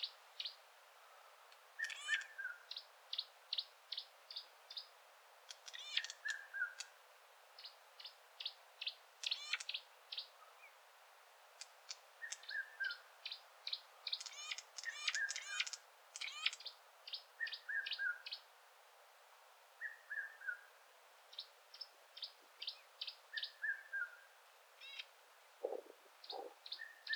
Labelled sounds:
Green-backed Camaroptera (Camaroptera brachyura)
- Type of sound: call